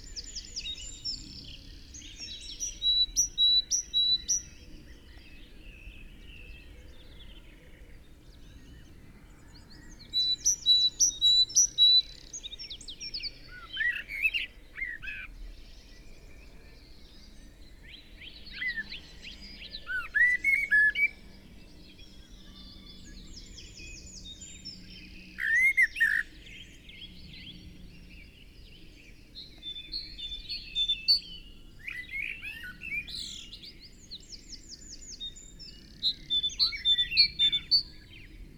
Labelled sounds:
Great Tit (Parus major)
- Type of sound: song